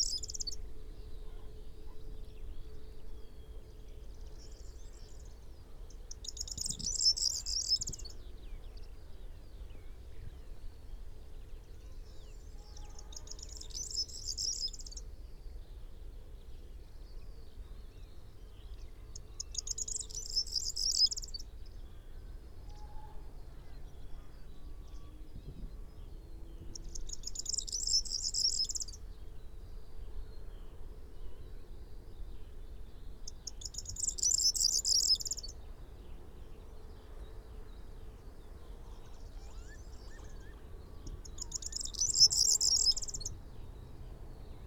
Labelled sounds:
Corn Bunting (Emberiza calandra)
- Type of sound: song